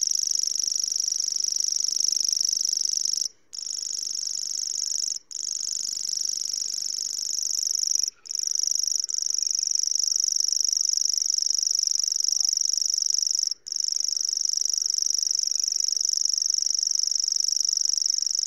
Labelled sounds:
Common Grasshopper Warbler (Locustella naevia)
- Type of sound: song